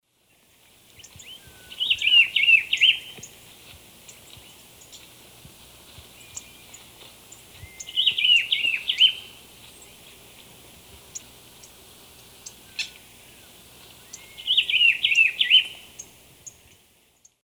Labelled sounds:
Rufous-browed Peppershrike (Cyclarhis gujanensis)
- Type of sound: song
- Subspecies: virenticeps
- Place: Loja: Sozoranga area, Ecuador
- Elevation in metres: 1700
- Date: 1997-11-15